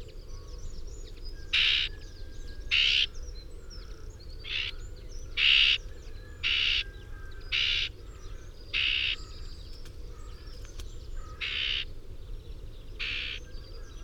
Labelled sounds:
Common Whitethroat (Curruca communis)
- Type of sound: call